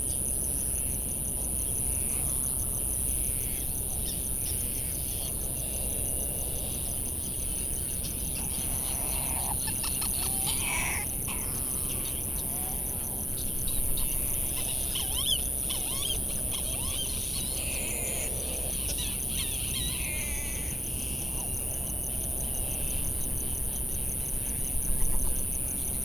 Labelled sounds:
Bonin Petrel (Pterodroma hypoleuca)